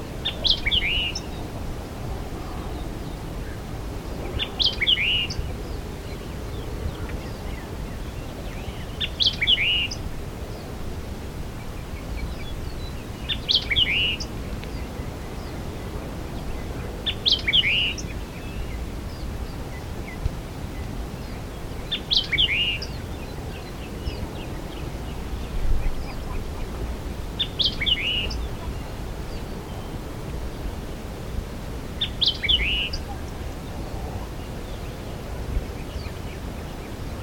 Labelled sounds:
White-eyed Vireo (Vireo griseus)
- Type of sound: song